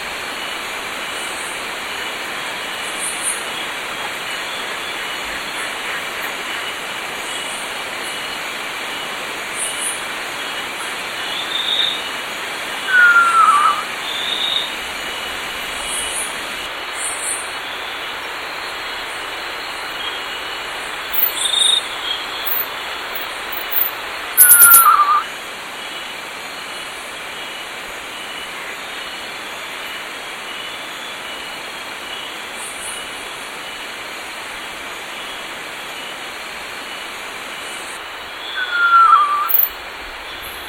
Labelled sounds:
Bornean Frogmouth (Batrachostomus mixtus)
- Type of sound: song